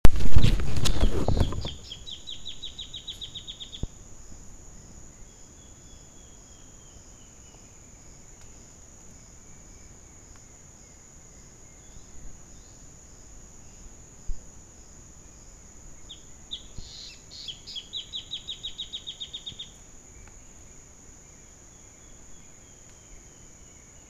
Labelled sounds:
Striated Antbird (Drymophila devillei)
- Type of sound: song
- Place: Trocha Altura, Peru